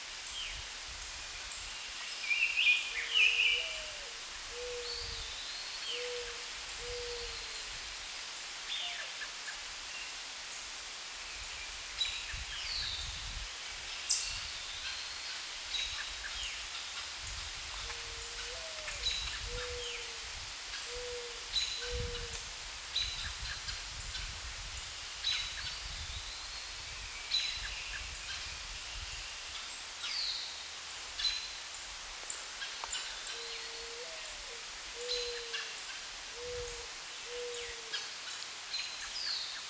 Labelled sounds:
Veery (Catharus fuscescens)
- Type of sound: call
- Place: Sal J. Prezioso Mountain Lakes Park, North Salem, New York, United States
- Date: 2016-06-11 05:45